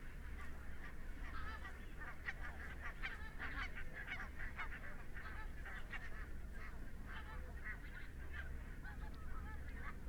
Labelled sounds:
Barnacle Goose (Branta leucopsis)